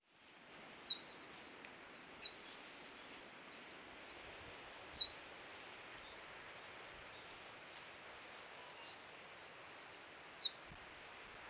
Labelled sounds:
Iberian Chiffchaff (Phylloscopus ibericus)
- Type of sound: call
- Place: Arrondissement de Montpellier (near Sète), Hérault, Occitanie, France
- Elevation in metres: 50
- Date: 2023-04-22 08:00